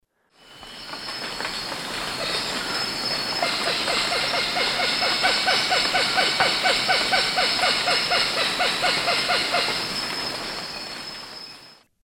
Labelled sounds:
Bicolored Hawk (Accipiter bicolor)
- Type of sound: song
- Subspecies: bicolor
- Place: Esmeraldas: Playa de Oro, foothill zone ca. 7 km E of village, Río Santiago, Ecuador
- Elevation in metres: 150
- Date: 1997-09-15